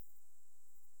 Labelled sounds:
Dark Bush-cricket (Pholidoptera griseoaptera)
- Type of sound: calling song
- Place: Vaals, Vijlen, Groenenweg, Netherlands
- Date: 2017-09-16 23:30